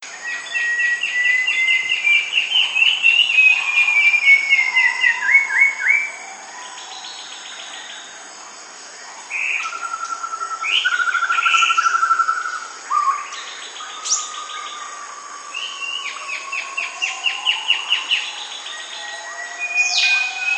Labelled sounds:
Rufous-crowned Babbler (Malacopteron magnum)
- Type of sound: song
- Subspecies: magnum
- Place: Panti Bird Sanctuary, Johor, Malaysia
- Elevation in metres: 30
- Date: 2019-06-29 07:30